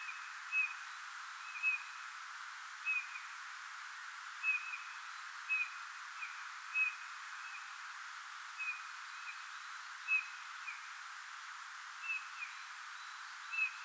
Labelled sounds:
Eurasian Bullfinch (Pyrrhula pyrrhula)